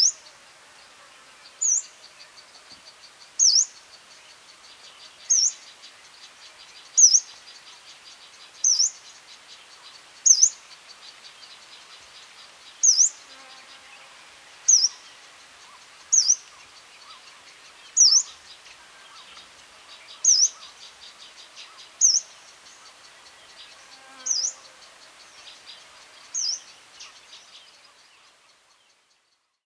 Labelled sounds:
Yellow-browed Warbler (Phylloscopus inornatus)
- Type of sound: call